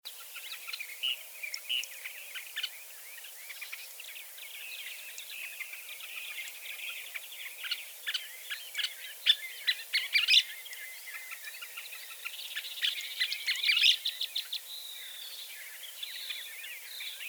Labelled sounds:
Scissor-tailed Flycatcher (Tyrannus forficatus)
- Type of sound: song
- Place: Falcon State Park, Starr Co., TX, United States
- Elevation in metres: 100
- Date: 1997-04-14 06:30